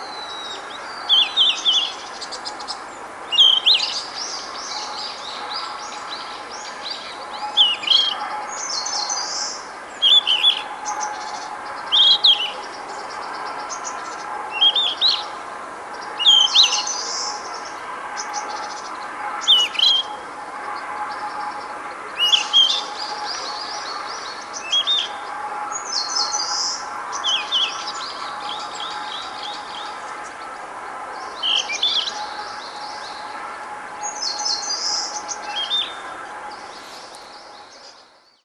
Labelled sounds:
Yellow-rumped Flycatcher (Ficedula zanthopygia)
- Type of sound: song